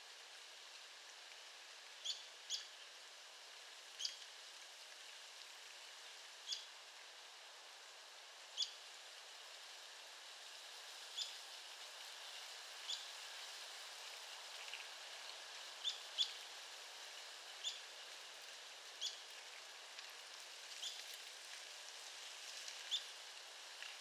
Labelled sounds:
Arizona Woodpecker (Leuconotopicus arizonae)